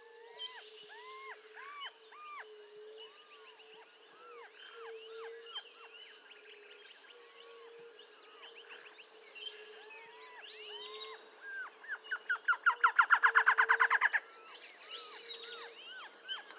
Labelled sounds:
Citreoline Trogon (Trogon citreolus)
- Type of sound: song